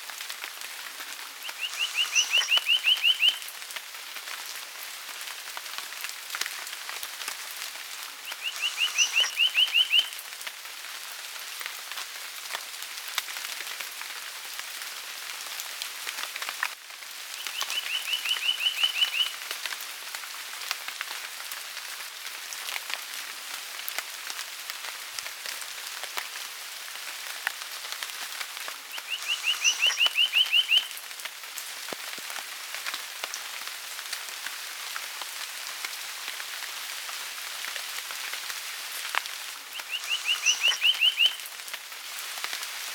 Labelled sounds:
Reunion Cuckooshrike (Lalage newtoni)
- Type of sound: song
- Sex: male
- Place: Roche Ecrite trail, Reunion NP, France
- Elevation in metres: 1400
- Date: 2016-02-28 09:00
- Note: Song of male from the canopy of forest on La Roche Ecrite. Individual seen well. Conditions were very rainy